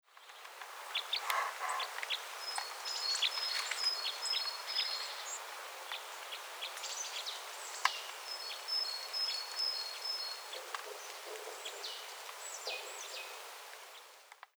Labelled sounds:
Red Crossbill (Loxia curvirostra)
- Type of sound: flight call
- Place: Naturpark Stromberg-Heuchelberg, Baden-Württemberg, Germany
- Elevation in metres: 380
- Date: 2015-02-14
- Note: First sign of life after more than 4 months without a single observation in Naturpark. Afternoon in mixed forest. Snow